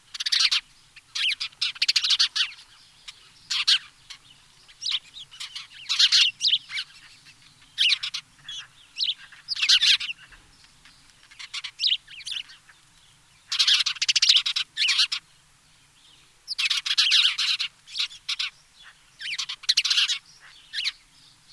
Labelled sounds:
House Sparrow (Passer domesticus)
- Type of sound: song